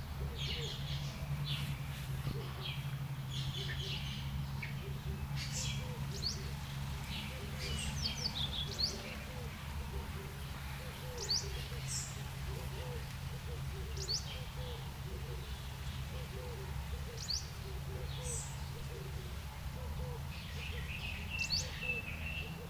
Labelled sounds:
Red-eyed Dove (Streptopelia semitorquata)
- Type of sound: call